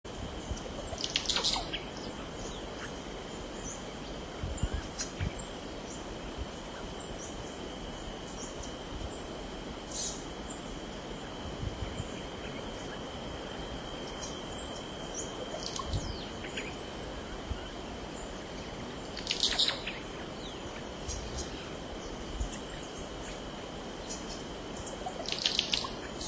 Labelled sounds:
Dusky-green Oropendola (Psarocolius atrovirens)
- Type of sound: song
- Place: Suiza, Manu Road, Peru
- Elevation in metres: 2050
- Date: 2006-04-29 9:00